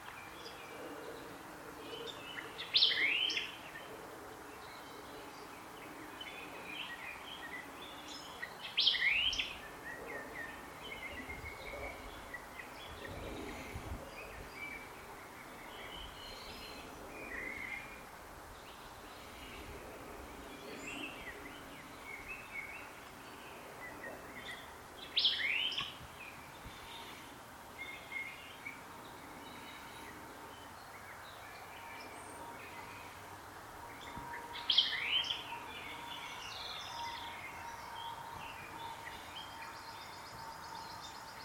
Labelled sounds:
White-eyed Vireo (Vireo griseus)
- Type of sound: song